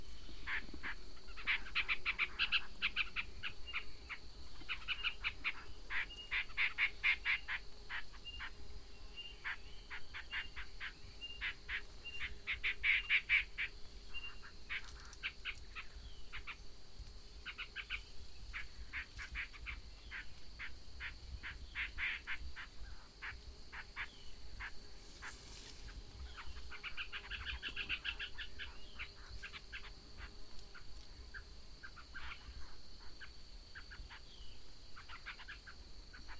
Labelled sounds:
Olive-breasted Greenbul (Arizelocichla kikuyuensis)
- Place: Bufumbira (near Bwanjebe), Wilaya ya Kisoro, Mkoa wa Magharibi, Uganda
- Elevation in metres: 2500
- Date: 2005-11-22 10:30
- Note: No modification. Along the trail towards Mt. Sabinyo, no exact coordinates. A small flock were moving around us